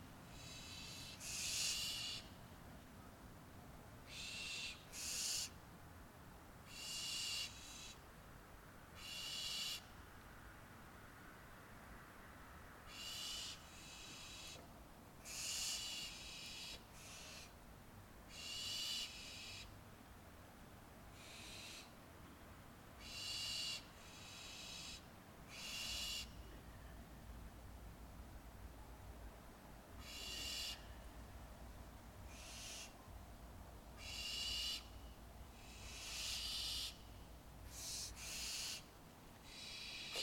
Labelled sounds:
Western Barn Owl (Tyto alba)
- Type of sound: begging call